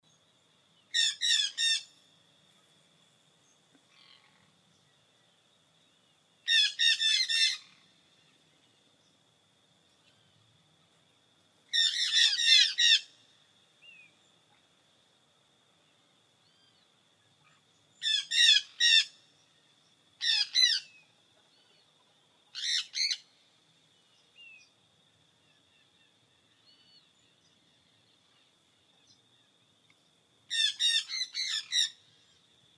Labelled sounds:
Golden-capped Parakeet (Aratinga auricapillus)
- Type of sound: call
- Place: Pousada da Limeira, Vargem Bonita, Minas Gerais, Brazil
- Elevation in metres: 800
- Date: 2018-08-07 06:30